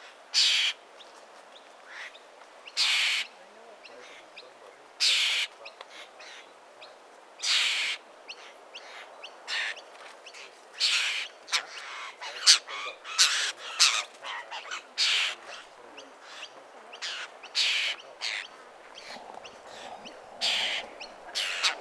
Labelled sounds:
Apostlebird (Struthidea cinerea)
- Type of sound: call